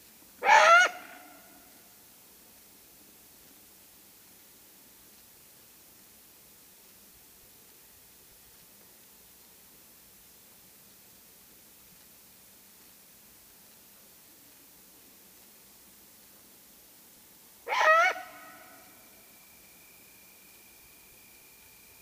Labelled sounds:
Great Horned Owl (Bubo virginianus)